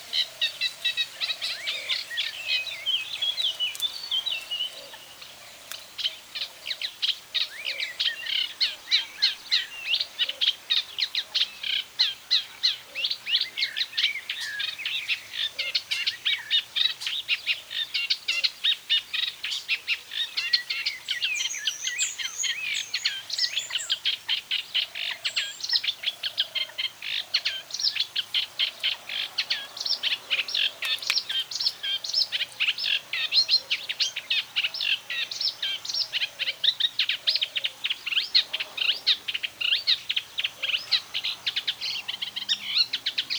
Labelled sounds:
Eurasian Reed Warbler (Acrocephalus scirpaceus)
- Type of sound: song